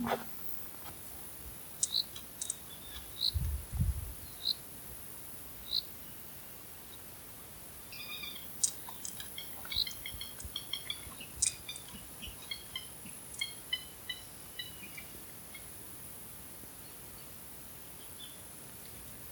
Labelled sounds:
Sapphire-throated Hummingbird (Chrysuronia coeruleogularis)
- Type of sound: song
- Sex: male
- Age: adult
- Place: Corredores, Provincia de Puntarenas, Costa Rica
- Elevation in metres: 10
- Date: 2020-11-27 11:30